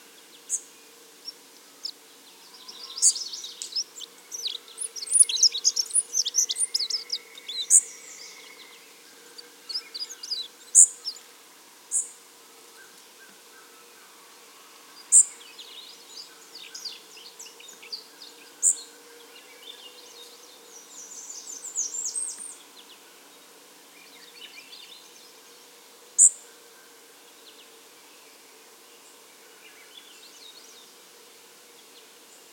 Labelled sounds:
Indigo Bunting (Passerina cyanea)